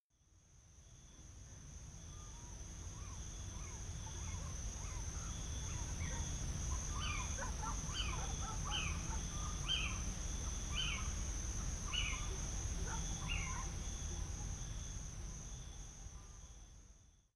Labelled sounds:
Little Owl (Athene noctua)
- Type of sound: song
- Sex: male
- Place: Achaia, Western Greece, Peloponnisos Dytiki Ellada ke Ionio, Greece
- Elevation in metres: 0
- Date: 2017-08-06 00:28